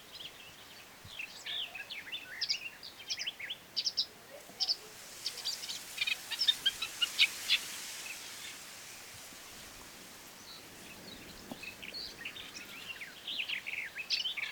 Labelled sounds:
Eurasian Reed Warbler (Acrocephalus scirpaceus)
- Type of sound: song